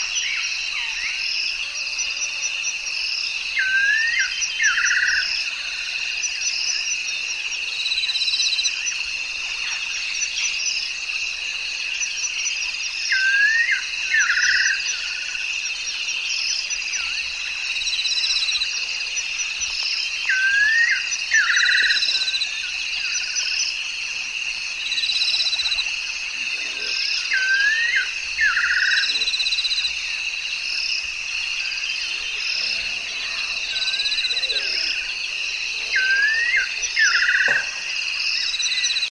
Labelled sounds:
Black-shouldered Nightjar (Caprimulgus nigriscapularis)
- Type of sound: song